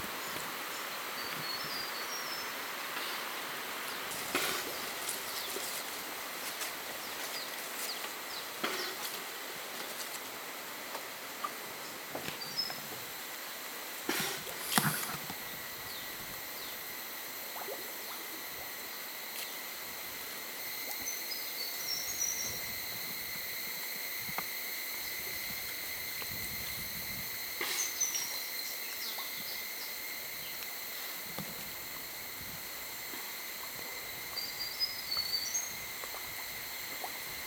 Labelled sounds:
Grey Fantail (Rhipidura albiscapa)
- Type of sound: song
- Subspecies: brenchleyi
- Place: Cook's Bay lower southern river, Vanuatu
- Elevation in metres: 21
- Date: 2020-12-07 13:54